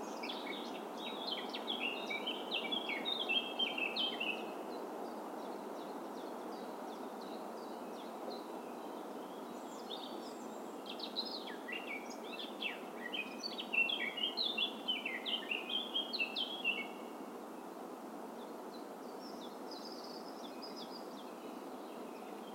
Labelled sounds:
Eurasian Blackcap (Sylvia atricapilla)
- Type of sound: song